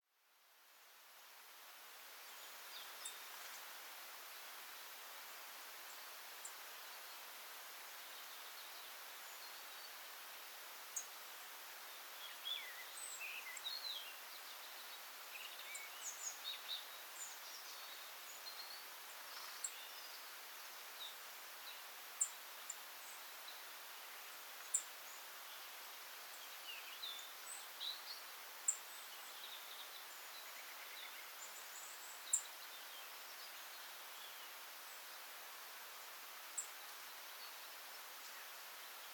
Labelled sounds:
Song Thrush (Turdus philomelos)
- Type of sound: flight call
- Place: Córdoba, Córdoba, Andalucía, Spain
- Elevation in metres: 130
- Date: 2023-11-20